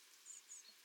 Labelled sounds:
Common Blackbird (Turdus merula)
- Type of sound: flight call
- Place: La Hague, Manche, Normandie, France
- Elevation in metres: 80
- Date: 2020-10-23 09:00
- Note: Migrateurs